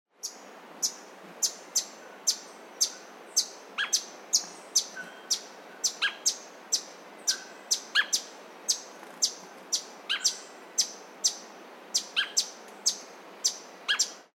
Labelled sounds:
Green Honeycreeper (Chlorophanes spiza)
- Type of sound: call
- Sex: female
- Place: Microregion of Caraguatatuba, São Paulo, Brazil
- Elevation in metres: 50
- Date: 2012-05-27 12:30